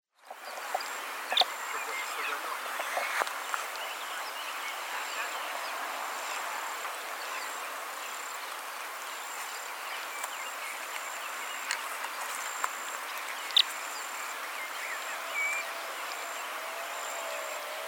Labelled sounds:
New Zealand Plover (Charadrius obscurus)
- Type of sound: call, song
- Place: Mangawhai, Kaipara District, Northland, New Zealand
- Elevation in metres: 10
- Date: 2018-11-29 11:00
- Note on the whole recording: Natural vocalizations from one of a pair of birds as they foraged on shellbank beach along estuary edge, tide out. A more elaborate vocalizations (song?) given in the third cut (1:23)